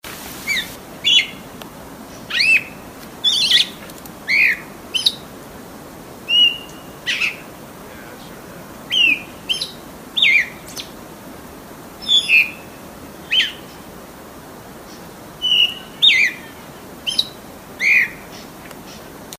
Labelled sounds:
Austral Thrush (Turdus falcklandii)
- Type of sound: song
- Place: Parque Nacional Chiloe, Chiloe, X Región, Chile
- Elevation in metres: 10
- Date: 2016-12-31 20:00
- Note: Sang immediately after chasing away a Barn Owl in a stand of large riparian shrubs on the edge of a large lake, about 15ft away. Amplified and 96hz high pass filter with Audacity